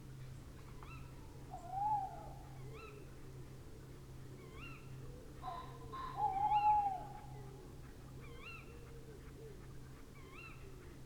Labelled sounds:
Tawny Owl (Strix aluco)
- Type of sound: call
- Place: Great Britain (near West Lutton), North Yorkshire, England, United Kingdom
- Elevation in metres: 110
- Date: 2019-04-14 05:03